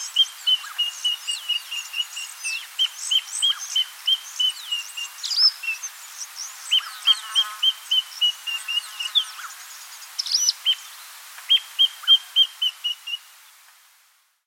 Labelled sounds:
White-browed Scrub Robin (Cercotrichas leucophrys)
- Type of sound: song